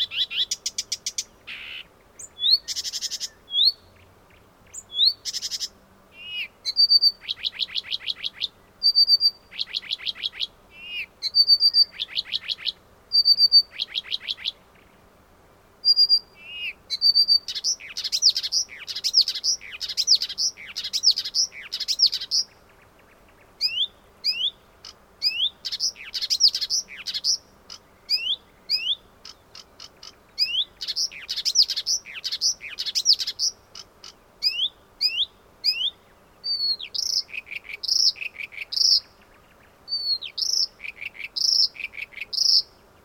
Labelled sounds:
Blyth's Reed Warbler (Acrocephalus dumetorum)
- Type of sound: song